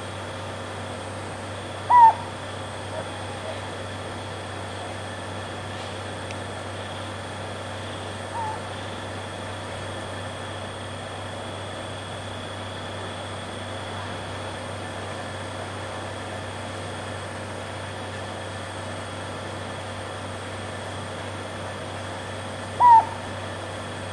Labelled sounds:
Collared Scops Owl (Otus lettia)
- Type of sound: call